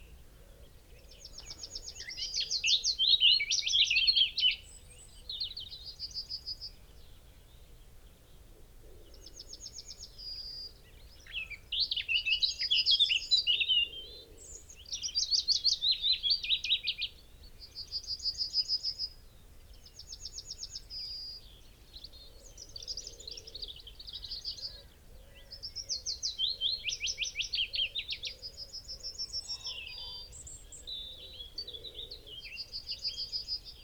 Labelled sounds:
Willow Warbler (Phylloscopus trochilus)
- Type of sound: song
- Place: Ryedale District (near West Lutton), North Yorkshire, England, United Kingdom
- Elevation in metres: 100
- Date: 2015-05-24 05:55